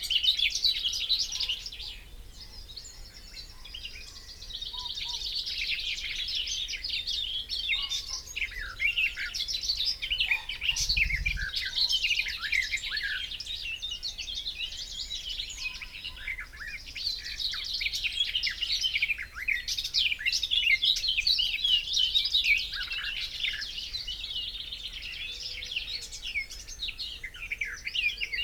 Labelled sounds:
Garden Warbler (Sylvia borin)
- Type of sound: song